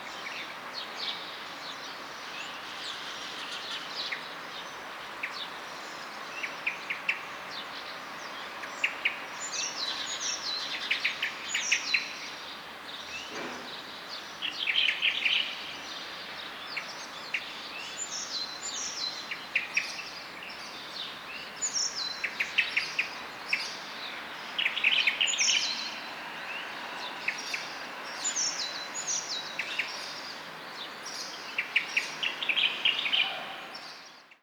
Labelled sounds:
Common Blackbird (Turdus merula)
- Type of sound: call